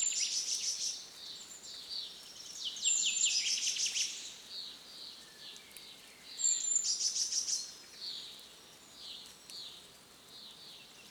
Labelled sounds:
Eurasian Blue Tit (Cyanistes caeruleus)
- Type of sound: call